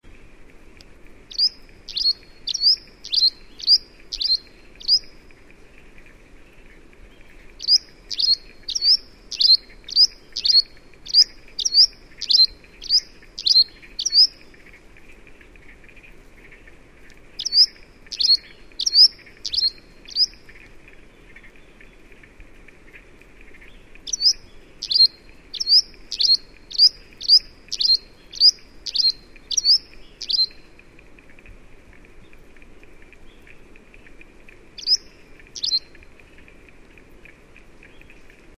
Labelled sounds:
Patagonian Sierra Finch (Phrygilus patagonicus)
- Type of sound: call
- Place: Parque Alerce Andino, Chile
- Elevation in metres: 130
- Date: 2006-02-04